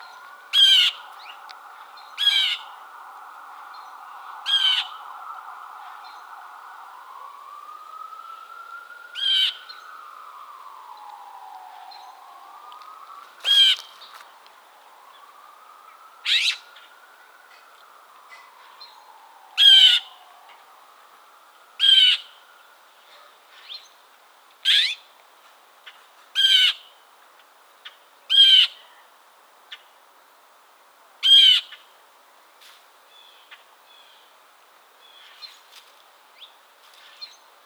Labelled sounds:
Woodhouse's Scrub Jay (Aphelocoma woodhouseii)
- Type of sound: call
- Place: Main St & Spruce St (near Louisville), Boulder County, Colorado, United States
- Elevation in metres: 1600
- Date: 2016-10-10 07:53
- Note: This bird mainly gives calls of the Blue Jay (Cyanocitta cristata), but note that two typical Western Scrub-Jay calls are in the mix